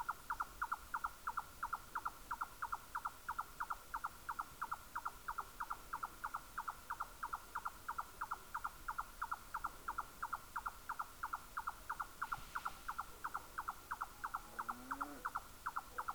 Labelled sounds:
Red-necked Nightjar (Caprimulgus ruficollis)
- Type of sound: call